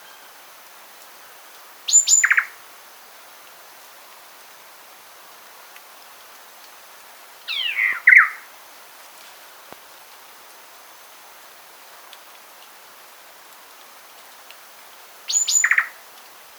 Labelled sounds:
Moustached Wren (Pheugopedius genibarbis)
- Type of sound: call